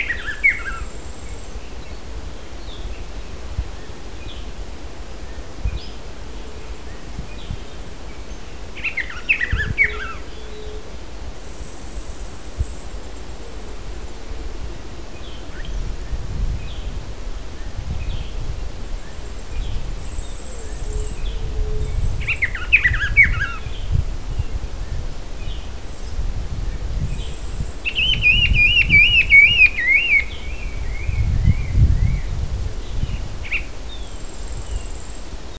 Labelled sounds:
Rufous-browed Peppershrike (Cyclarhis gujanensis)
- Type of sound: song